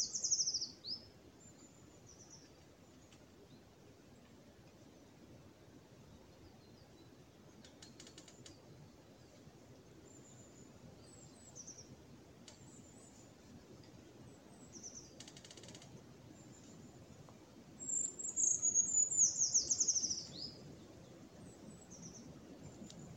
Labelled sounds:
Eurasian Treecreeper (Certhia familiaris)
- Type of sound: song